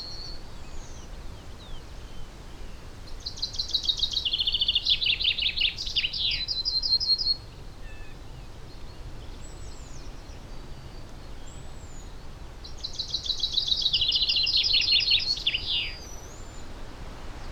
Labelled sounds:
Common Chaffinch (Fringilla coelebs)
- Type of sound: song